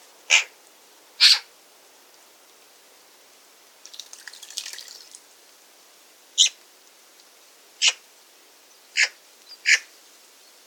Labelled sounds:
Eurasian Magpie (Pica pica)
- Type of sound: call